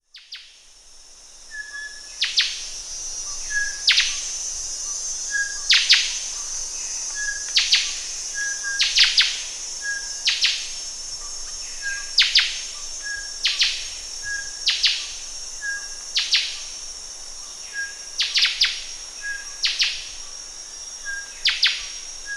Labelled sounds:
Maroon-breasted Philentoma (Philentoma velata)
- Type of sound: song
- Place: Danum Valley, Sabah, Borneo, Malaysia
- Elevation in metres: 300